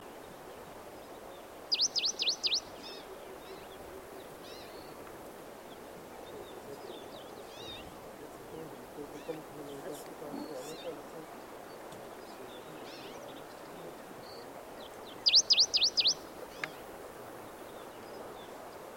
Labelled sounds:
Dusky Warbler (Phylloscopus fuscatus)
- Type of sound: song
- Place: Erdene, Töv, Mongolia
- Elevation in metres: 1600
- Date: 2017-06-01 08:00